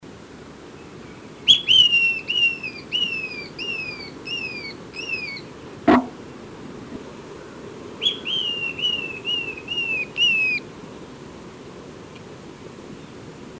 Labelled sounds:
Pale-edged Flycatcher (Myiarchus cephalotes)
- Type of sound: call
- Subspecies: cephalotes
- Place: Zamora-Chinchipe: Chinapinza at 1700 m, Ecuador
- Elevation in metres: 1700
- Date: 1990-09-14